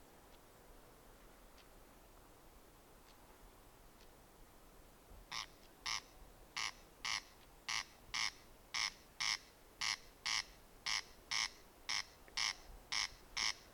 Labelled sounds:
Corn Crake (Crex crex)
- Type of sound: call